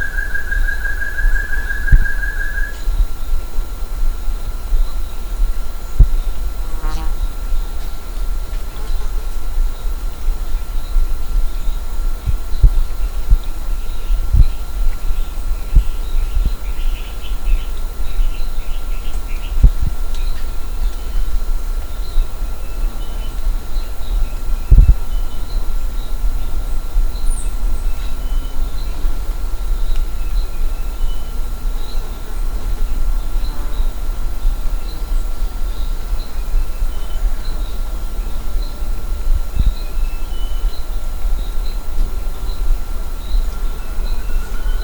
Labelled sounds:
Barred Antthrush (Chamaeza mollissima)
- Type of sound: song